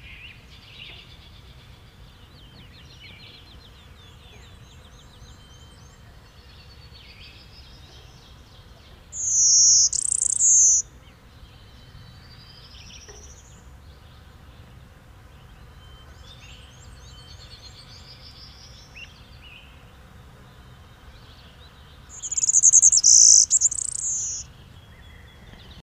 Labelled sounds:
Golden-winged Warbler (Vermivora chrysoptera)
- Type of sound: song